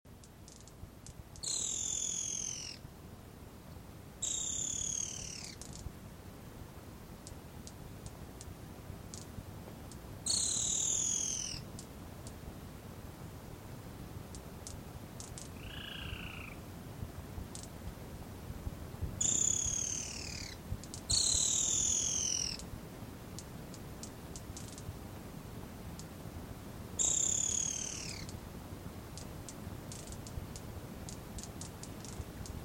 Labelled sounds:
Rufous-headed Pygmy Tyrant (Pseudotriccus ruficeps)
- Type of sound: trills, tics
- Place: Rio Oirá, frontera con Colombia, Apure, Venezuela
- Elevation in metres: 2400
- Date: 1986-01-05 05:40